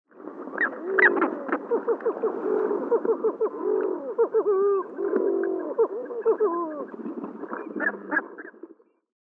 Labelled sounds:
Giant Coot (Fulica gigantea)
- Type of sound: call
- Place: Laguna near Lagunillas, Jujuy, Argentina
- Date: 2013-10-18 08:00